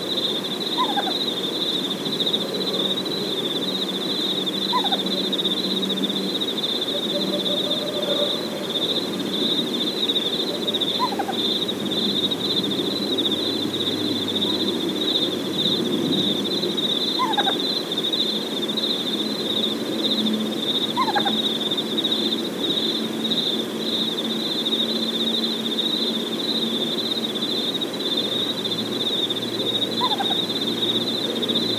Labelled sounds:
Western Screech Owl (Megascops kennicottii)